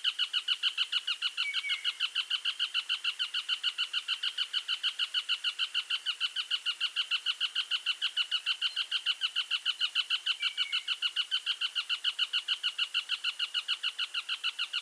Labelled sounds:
Diademed Tapaculo (Scytalopus schulenbergi)
- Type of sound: song